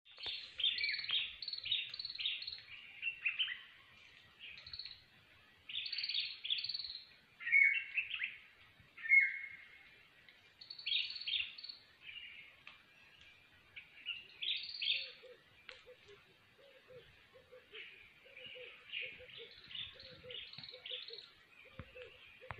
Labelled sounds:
Bar-throated Apalis (Apalis thoracica)
- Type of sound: call
- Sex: female, male
- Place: Loitokitok forest near the outward bound school, Kenya
- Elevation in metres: 1800
- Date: 2021-08-07 13:07
- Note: two call types from individuals responding to playback in riverine forest